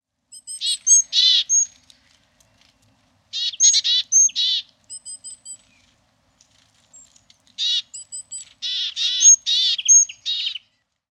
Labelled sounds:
Willow Tit (Poecile montanus)
- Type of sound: call
- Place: Bådahällan, Umeå Municipality, Västerbotten County, Sweden
- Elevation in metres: 0
- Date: 2023-03-26 07:00